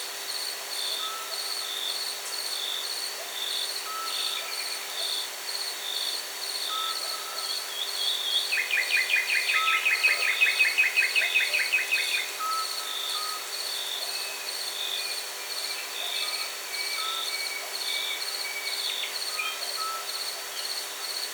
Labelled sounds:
Eurasian Scops Owl (Otus scops)
- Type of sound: song